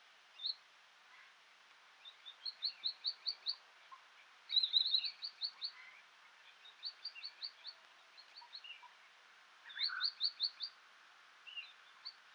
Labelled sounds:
Green Sandpiper (Tringa ochropus)
- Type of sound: flight call